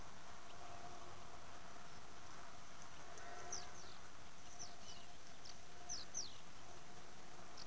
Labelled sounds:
Common House Martin (Delichon urbicum)
- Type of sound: call, flight call
- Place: Tacumshin Lake (East End), County Wexford, Ireland
- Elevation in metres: 0
- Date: 2023-09-07 19:30